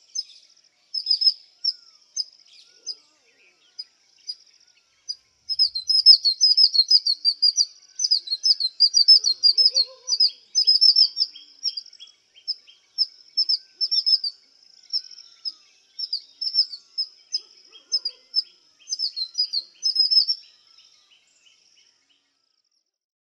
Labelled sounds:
Yellow-billed Babbler (Argya affinis)
- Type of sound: call